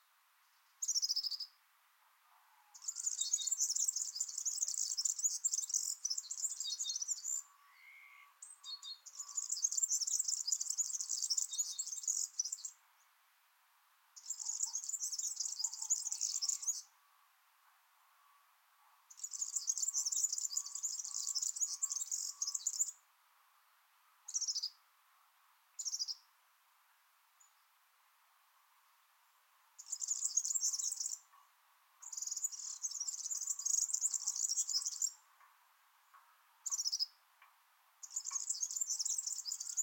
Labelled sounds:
European Serin (Serinus serinus)
- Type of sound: song
- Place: Quelfes, Olhão, Faro, Portugal
- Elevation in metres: 0
- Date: 2020-12-15 08:00